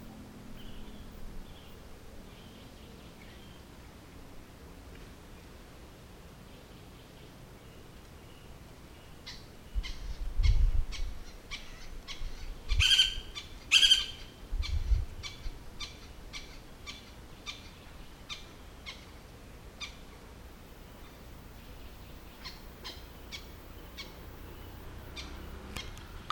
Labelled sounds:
Velasquez's Woodpecker (Melanerpes santacruzi)